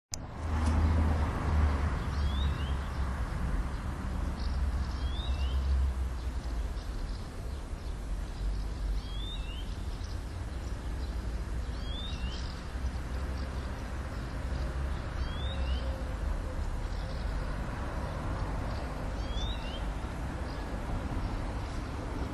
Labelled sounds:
European Greenfinch (Chloris chloris)
- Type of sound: begging call
- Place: Gioia del Colle, Città Metropolitana di Bari, Puglia, Italy
- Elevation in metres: 340
- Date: 2015-06-08 16:00